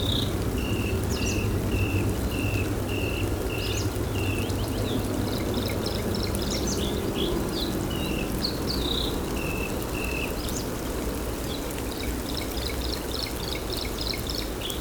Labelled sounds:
Bluethroat (Luscinia svecica)
- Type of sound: song